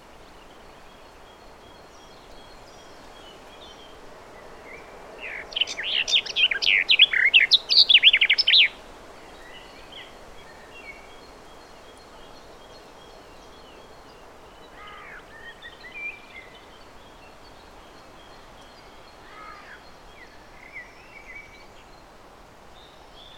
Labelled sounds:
Garden Warbler (Sylvia borin)
- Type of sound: song